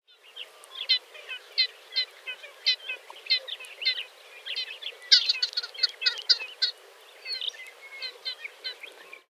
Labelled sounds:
White-fronted Chat (Epthianura albifrons)
- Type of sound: call
- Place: Peery Lake, Paroo Darling NP, New South Wales, Australia
- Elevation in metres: 80
- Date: 2020-08-30 08:30